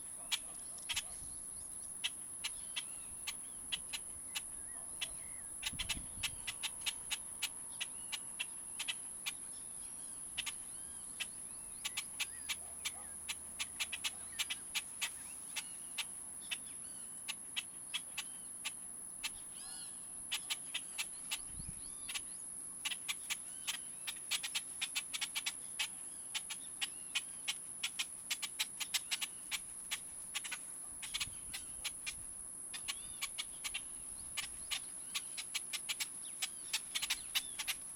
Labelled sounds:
Great-tailed Grackle (Quiscalus mexicanus)
- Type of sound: alarm call